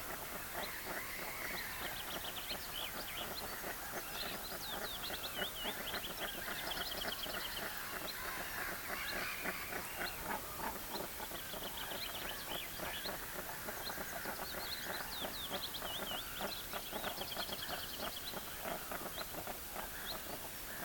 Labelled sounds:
Red-breasted Merganser (Mergus serrator)
- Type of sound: call